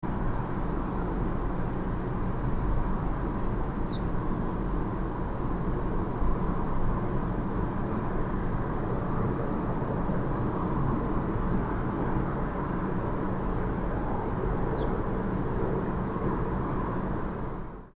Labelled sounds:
Lapland Longspur (Calcarius lapponicus)
- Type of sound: nocturnal flight call
- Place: Pihlajamäki, Helsinki, Uusimaa, Finland
- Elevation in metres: 40
- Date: 2022-09-24 01:27